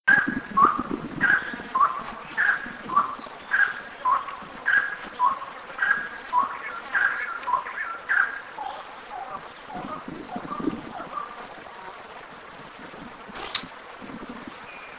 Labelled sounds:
Grey-cowled Wood Rail (Aramides cajaneus)
- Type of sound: call
- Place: Atures, Amazonas, Venezuela
- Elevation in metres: 220
- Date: 2009-10-14 18:00